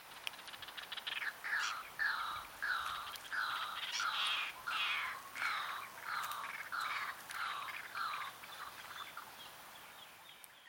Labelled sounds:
White-breasted Waterhen (Amaurornis phoenicurus)
- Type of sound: call
- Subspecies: phoenicurus
- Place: Bang Phra reservoir, Chon Buri, Thailand
- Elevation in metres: 30
- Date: 2016-05-22 13:30